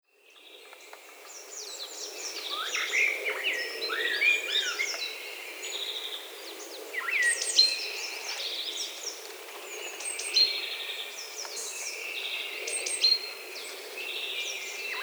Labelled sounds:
Common Blackbird (Turdus merula)
- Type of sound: song
- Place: Naturpark Stromberg-Heuchelberg, Baden-Württemberg, Germany
- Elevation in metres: 440
- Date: 2015-02-25
- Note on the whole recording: A bit hesitant in the beginning. Late afternoon in mixed forest